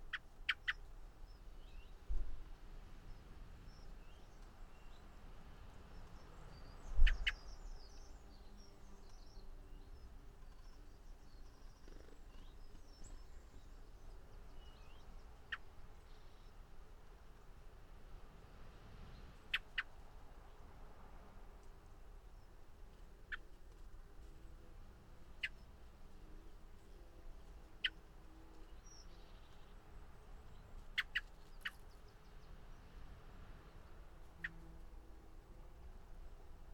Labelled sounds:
Common Blackbird (Turdus merula)
- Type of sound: call